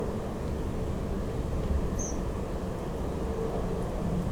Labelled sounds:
Tree Pipit (Anthus trivialis)
- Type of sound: flight call, nocturnal flight call
- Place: Great Britain (near Winchester), Hampshire, England, United Kingdom
- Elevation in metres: 40
- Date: 2020-08-27 04:54